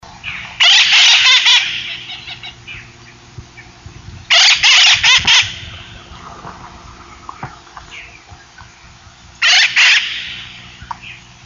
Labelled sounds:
Red-masked Parakeet (Psittacara erythrogenys)
- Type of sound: call
- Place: Quebrada Negrahuasi, Laquipampa, Peru
- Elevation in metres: 600
- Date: 2007-12-19 9:00